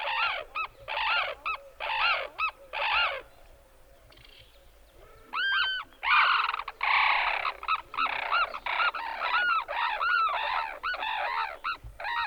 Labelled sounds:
Sarus Crane (Antigone antigone)
- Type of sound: call